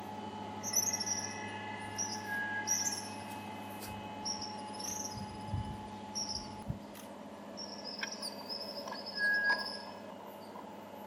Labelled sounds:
Tropical Kingbird (Tyrannus melancholicus)
- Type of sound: song
- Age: adult
- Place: Sinop, Mato Grosso, Estrada Clotilde2 Brejo, Brazil
- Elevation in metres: 360
- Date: 2023-02-19 10:39
- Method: in the hand